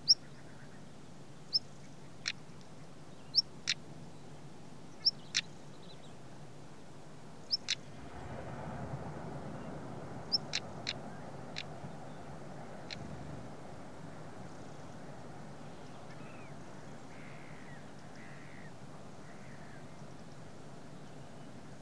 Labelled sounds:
European Stonechat (Saxicola rubicola)
- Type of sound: call